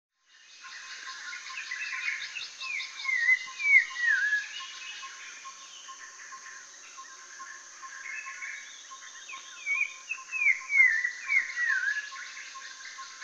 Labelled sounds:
Grey-winged Robin-Chat (Cossypha polioptera)
- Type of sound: song
- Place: Mad Man's crossing, Jimbe drainage, North-western province, Zambia
- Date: 2019-09-22 06:00